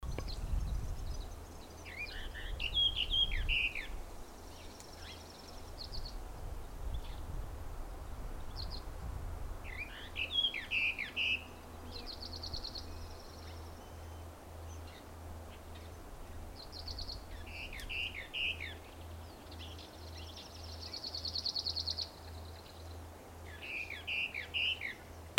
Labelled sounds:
Western Orphean Warbler (Curruca hortensis)
- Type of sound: song
- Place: Cap de Norfeu (near Roses), Girona, Catalonia, Spain
- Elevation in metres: 50
- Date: 2014-04-29 09:00